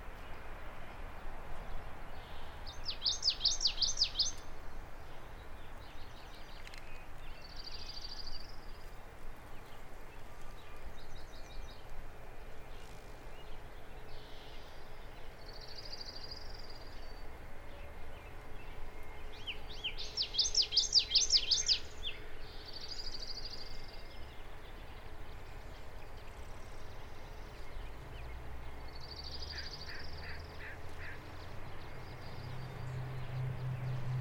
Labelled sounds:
Common Yellowthroat (Geothlypis trichas)
- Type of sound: song